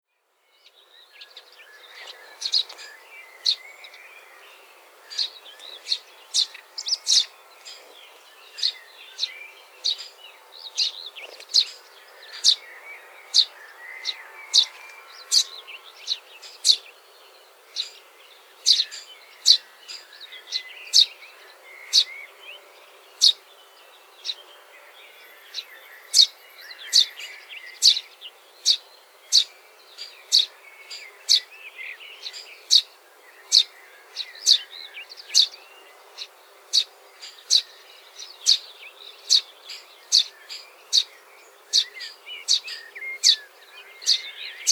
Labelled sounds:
Eurasian Tree Sparrow (Passer montanus)
- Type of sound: alarm call, call
- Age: juvenile
- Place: Naturpark Stromberg-Heuchelberg, Baden-Württemberg, Germany
- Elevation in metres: 300
- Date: 2014-05-26
- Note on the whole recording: Two juv. in a hedge. Rattling alarm calls at 1:00 when I came closer. Noon